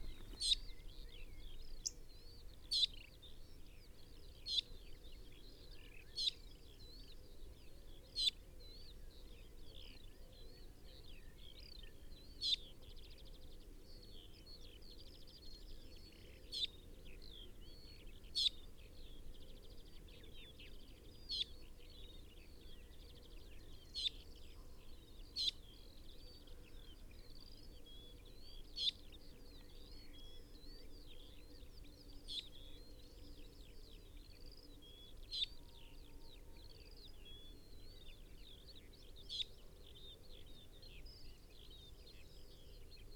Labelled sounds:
Corn Bunting (Emberiza calandra)
- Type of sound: call
- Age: adult
- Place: Ryedale District, (near West Lutton), North Yorkshire, England, United Kingdom
- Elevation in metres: 90
- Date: 2019-06-23 07:10
- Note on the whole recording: Corn bunting call ... not filtered ... parabolic ... background noise